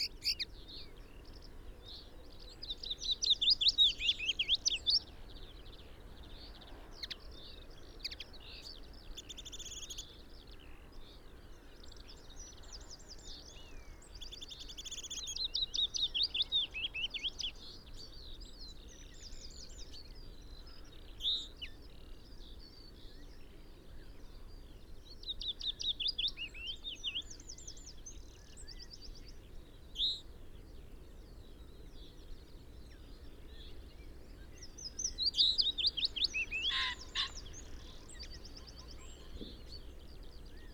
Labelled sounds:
Willow Warbler (Phylloscopus trochilus)
- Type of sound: song
- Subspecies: trochilus
- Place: Ryedale District (near Weaverthorpe), North Yorkshire, England, United Kingdom
- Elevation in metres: 90
- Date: 2020-04-19 07:21